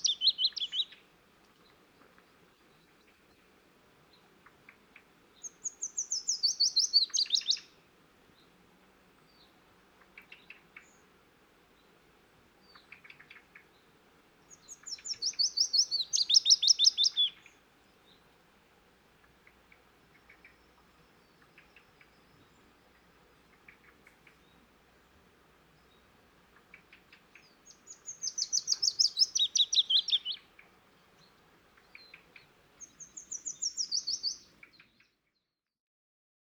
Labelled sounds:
Willow Warbler (Phylloscopus trochilus)
- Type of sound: song